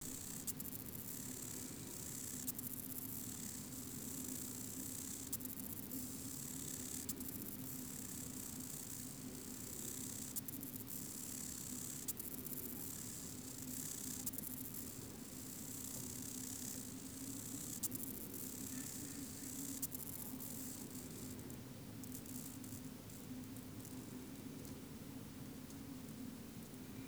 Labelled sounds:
Lesser Marsh Grasshopper (Chorthippus albomarginatus)
- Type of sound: courtship song
- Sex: male
- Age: adult
- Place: Amsterdam, Geuzenveld, Netherlands
- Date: 1992-08-13
- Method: studio recording
- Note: brom, na 0.40 uitstervende balts